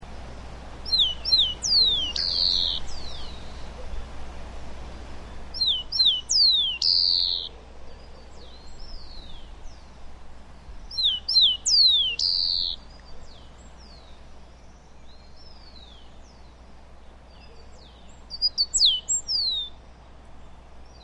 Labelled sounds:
Rufous-collared Sparrow (Zonotrichia capensis)
- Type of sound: song
- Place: SFF Otun-Quimbaya, Risaralda, Colombia
- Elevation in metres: 1875
- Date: 2011-02-04 06:00